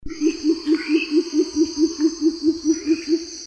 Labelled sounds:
Biak Coucal (Centropus chalybeus)
- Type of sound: song
- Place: Biak Island, Papua, Indonesia
- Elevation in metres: 100
- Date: 2008-07-30 16:11